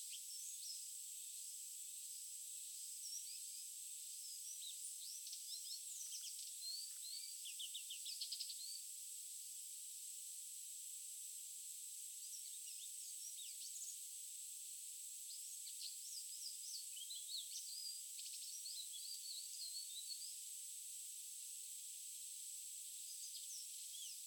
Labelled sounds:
Verditer Flycatcher (Eumyias thalassinus)